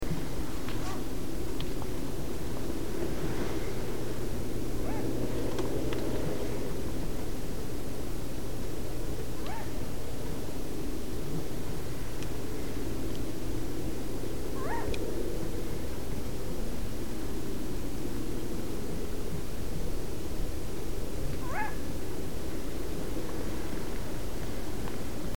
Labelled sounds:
Ural Owl (Strix uralensis)
- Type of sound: call
- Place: Gisslaren, Uppland, Sweden
- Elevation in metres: 0
- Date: 2000-04-08 22:00